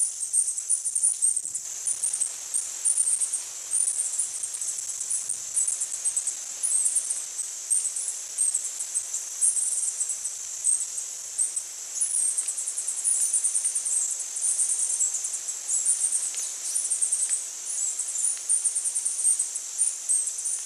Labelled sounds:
Red-necked Tanager (Tangara cyanocephala)